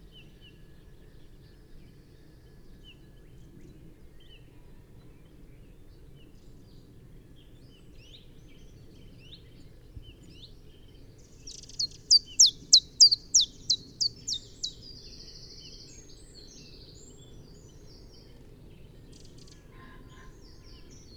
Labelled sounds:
Common Chiffchaff (Phylloscopus collybita)